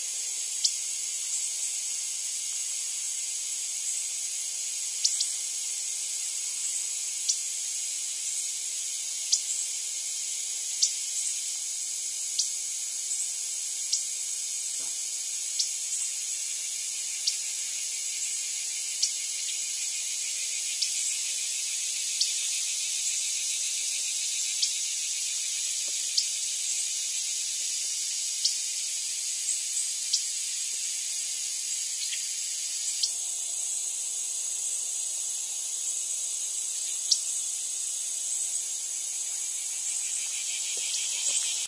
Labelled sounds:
Painted Bunting (Passerina ciris)
- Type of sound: begging call